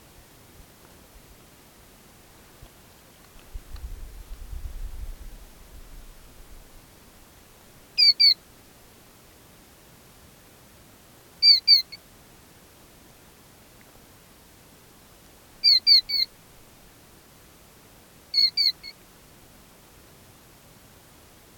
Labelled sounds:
Paramillo Tapaculo (Scytalopus canus)
- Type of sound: call?